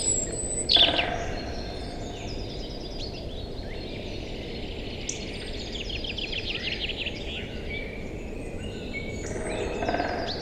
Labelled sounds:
Great Spotted Woodpecker (Dendrocopos major)
- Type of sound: drumming